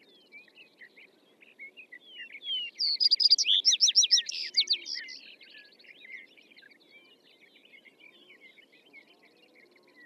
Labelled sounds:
Vesper Sparrow (Pooecetes gramineus)
- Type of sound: song